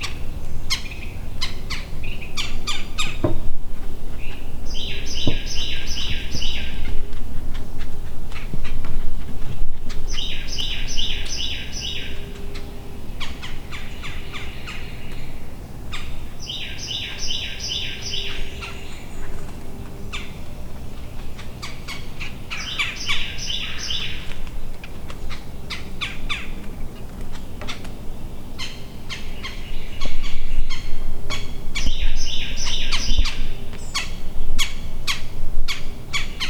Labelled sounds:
Red-bellied Woodpecker (Melanerpes carolinus)
- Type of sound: call